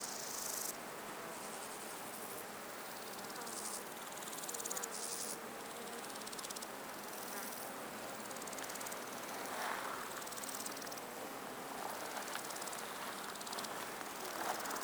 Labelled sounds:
Iberian Field Grasshopper (Chorthippus jacobsi)
- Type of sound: calling song
- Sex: male
- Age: adult
- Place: (Extremadura - Cáceres);Garganta del Hospital, E of Navalvillar de Ibor, 2016-06-28 loc 2, Spain
- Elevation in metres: 1030
- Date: 2016-06-28 12:11